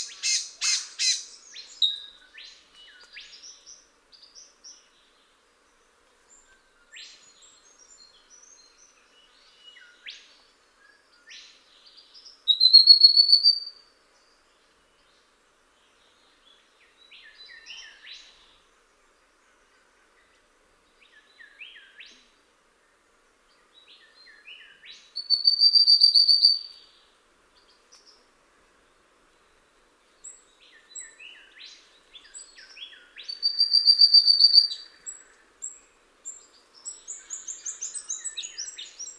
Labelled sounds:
Rufous Scrubbird (Atrichornis rufescens)
- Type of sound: song